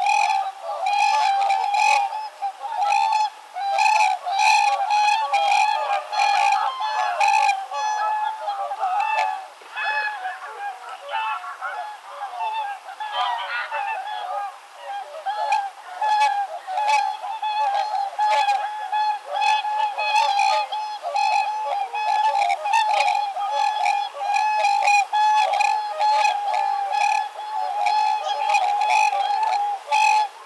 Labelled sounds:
Whooper Swan (Cygnus cygnus)